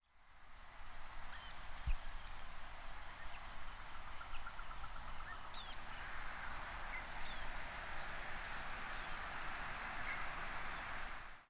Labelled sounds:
Red-throated Pipit (Anthus cervinus)
- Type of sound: flight call
- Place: Tambon Tha Ton, Amphoe Mae Ai, Chang Wat Chiang Mai, Thailand
- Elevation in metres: 460
- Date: 2023-11-08 17:00